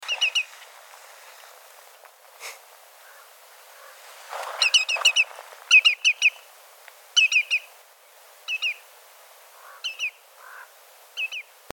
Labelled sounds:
Lesser Yellowlegs (Tringa flavipes)
- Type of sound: flight call
- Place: near Dove Creek, Dolores County, Colorado, United States
- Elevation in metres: 2030
- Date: 2007-04-14 11:30